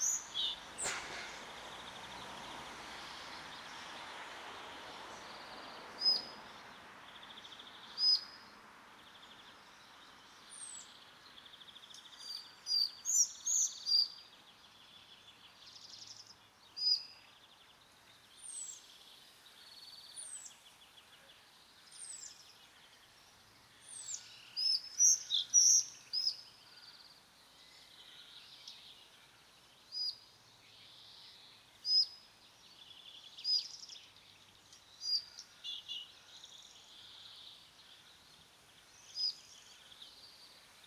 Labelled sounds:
Collared Flycatcher (Ficedula albicollis)